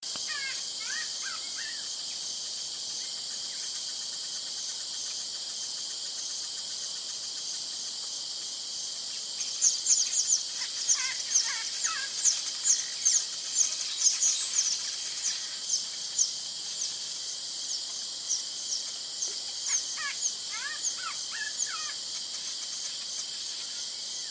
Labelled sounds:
Yellow-bellied Greenbul (Chlorocichla flaviventris)
- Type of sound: song
- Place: Hwange, Matabeleland North, Zimbabwe
- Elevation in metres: 950
- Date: 2014-11-17 07:30